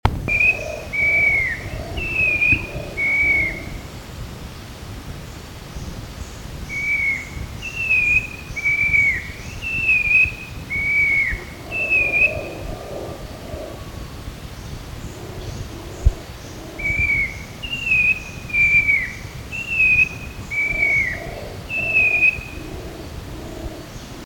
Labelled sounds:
Falcated Wren-Babbler (Ptilocichla falcata)
- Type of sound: call
- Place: St. Pauls National Park, Palawan, Philippines
- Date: 1994-01-03